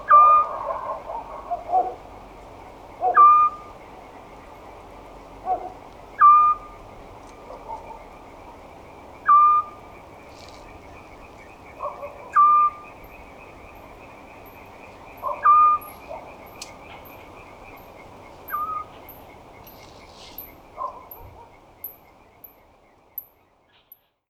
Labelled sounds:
Eurasian Scops Owl (Otus scops)
- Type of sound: song